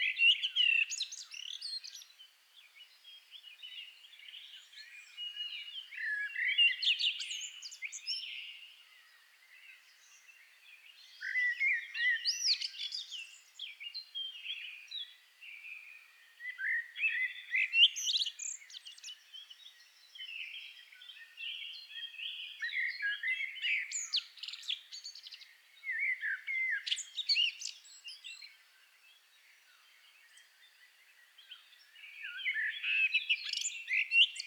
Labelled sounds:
Common Blackbird (Turdus merula)
- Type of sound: song